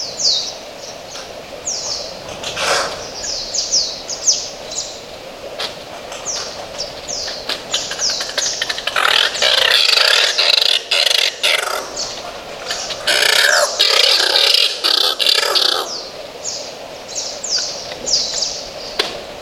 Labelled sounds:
Oilbird (Steatornis caripensis)
- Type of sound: call